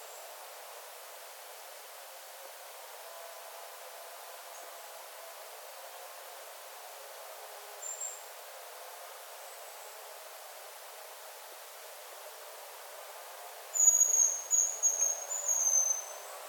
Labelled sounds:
Hazel Grouse (Tetrastes bonasia)
- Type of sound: song